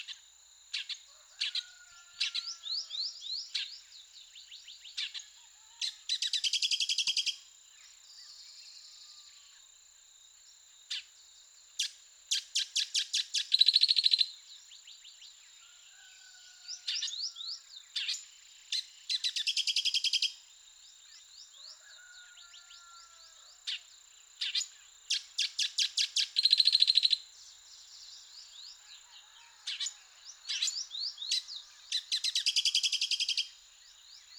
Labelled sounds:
White-throated Towhee (Melozone albicollis)
- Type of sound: call, song
- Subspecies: albicollis
- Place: Oaxaca, San Augustin Etla, terreno de Golf, Mexico
- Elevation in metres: 1700
- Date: 2020-08-11 07:00